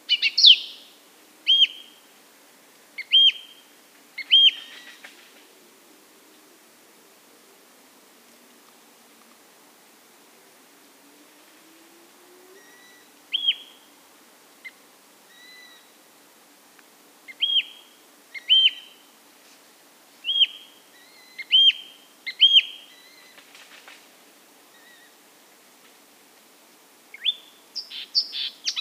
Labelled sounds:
Marsh Warbler (Acrocephalus palustris)
- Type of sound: song